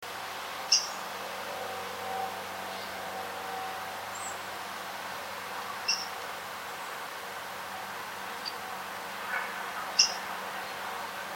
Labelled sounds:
Black-headed Grosbeak (Pheucticus melanocephalus)
- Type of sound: call
- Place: 2310 North Wygant Street, North Portland, Multnomah County, Oregon, United States
- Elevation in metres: 60
- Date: 2018-08-10 13:49